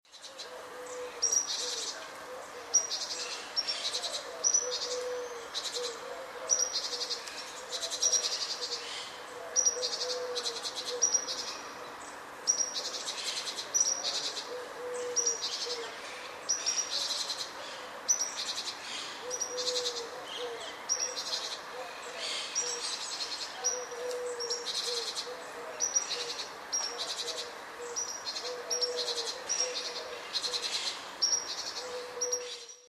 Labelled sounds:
Great Tit (Parus major)
- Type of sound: call
- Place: Jardí Botànic de la Universitat de València, Comunidad Valenciana, Spain
- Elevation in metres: 20
- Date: 2019-06-23 19:05